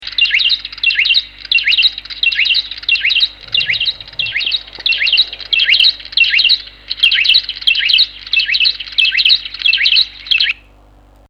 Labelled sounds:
Chubb's Cisticola (Cisticola chubbi)
- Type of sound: call
- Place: Mpenge River, Ruhengeri, Rwanda
- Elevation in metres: 1803
- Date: 2009-07-06 07:00